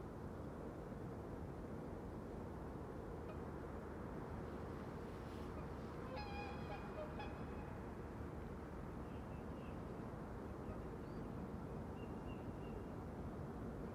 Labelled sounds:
Whooper Swan (Cygnus cygnus)
- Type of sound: song